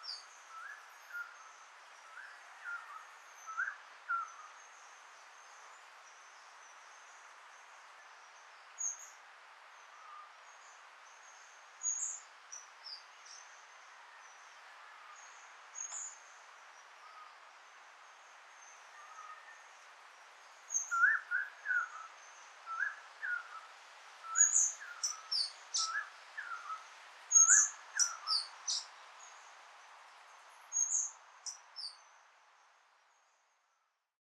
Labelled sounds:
Spotted Wood Quail (Odontophorus guttatus)
- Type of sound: song